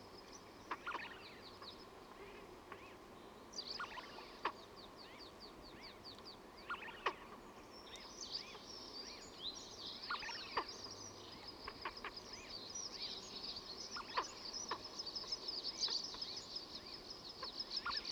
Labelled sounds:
Tufted Duck (Aythya fuligula)